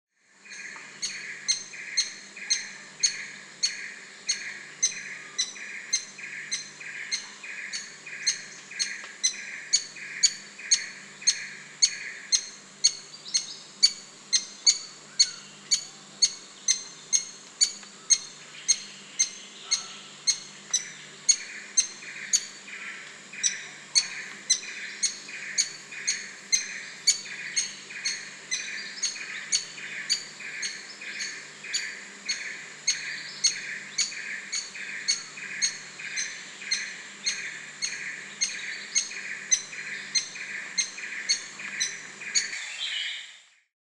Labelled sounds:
Maroon Woodpecker (Blythipicus rubiginosus)
- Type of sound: call
- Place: Kawag Danum, Sabah, Borneo, Malaysia
- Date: 2017-02-14 16:00